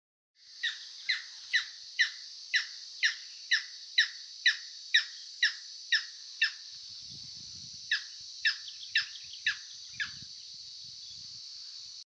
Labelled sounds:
Little Wood Rail (Aramides mangle)
- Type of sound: call
- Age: adult
- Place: Reserva Ponta da Farinha, Iguaba Grande, RJ, Brazil
- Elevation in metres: 10
- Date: 2019-12-12 08:43